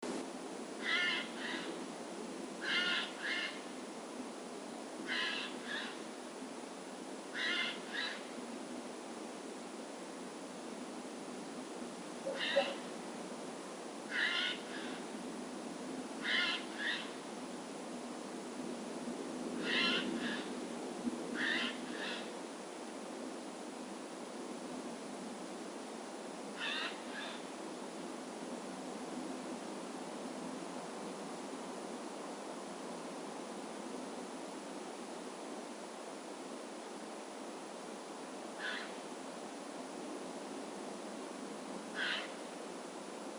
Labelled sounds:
Eurasian Jay (Garrulus glandarius)
- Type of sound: alarm call
- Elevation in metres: 500
- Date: 2016-10-29 15:30